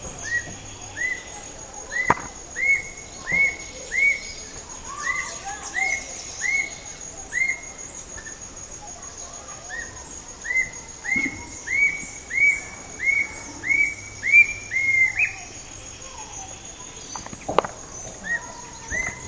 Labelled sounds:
Ochraceous Attila (Attila torridus)
- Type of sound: song